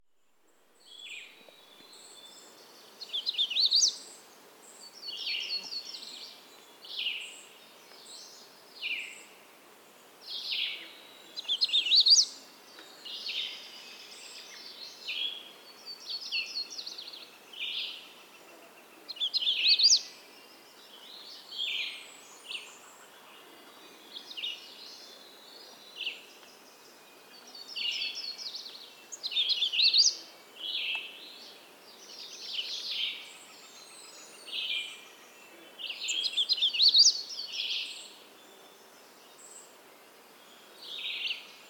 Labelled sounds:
Magnolia Warbler (Setophaga magnolia)
- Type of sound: song
- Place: Little River Road at Big Creek, Canada
- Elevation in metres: 10
- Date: 2021-07-18 06:54